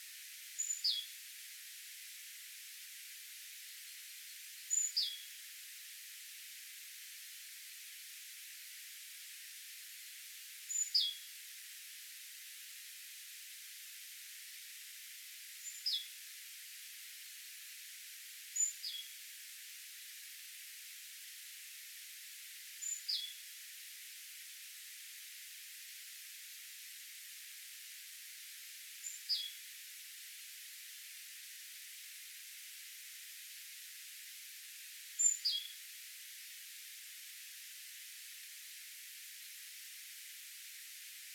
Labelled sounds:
Great Tit (Parus major)
- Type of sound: call